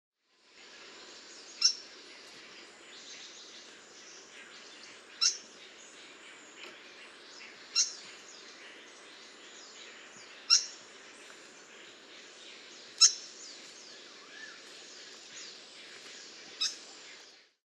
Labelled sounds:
White-throated Fantail (Rhipidura albicollis)
- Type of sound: call
- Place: Old road area. Fraser's Hill (Bukit Fraser), Pahang, Malaysia
- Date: 2014-05-27 16:00